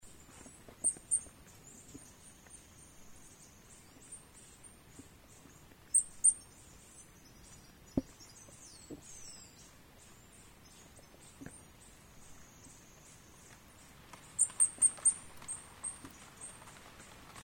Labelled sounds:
Star-chested Treerunner (Margarornis stellatus)
- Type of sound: call
- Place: Galapagos Road, El Cairo / San Jose del Palmar, Valle del Cauca / Choco, W Andes, Colombia
- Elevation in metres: 1975
- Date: 2011-07-20 13:00
- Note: At least 6 individuals traveling in a mixed flock with Green-and-black Fruiteater [Pipreola riefferii], Orange-breasted Fruiteater [Pipreola jucunda], Sepia-brown [Sharpe's] Wren [Cinnycerthia olivascens] & Tricolored Brush-Finch [Atlapetes tricolor]